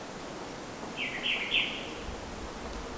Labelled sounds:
Spot-throat (Modulatrix stictigula)
- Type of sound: call
- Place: Nyamigado camp (and day trips from here), Mafwemiro forest, Mpwapwa, Dodoma Region, Tanzania
- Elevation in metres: 2001
- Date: 2019-06-14 14:02